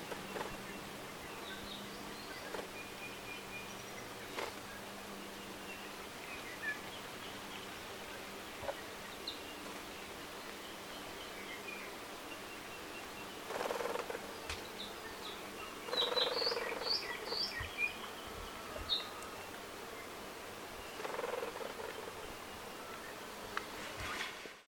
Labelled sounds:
Apapane (Himatione sanguinea)